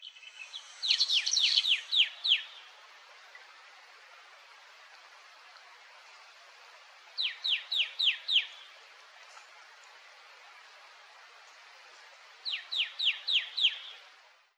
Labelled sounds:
Western Rock Nuthatch (Sitta neumayer)
- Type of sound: song
- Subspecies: tschitscherini
- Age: adult
- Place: Parvar, Mahdishahr, Mazandaran Province, Iran
- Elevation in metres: 1900
- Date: 2019-04-28 07:00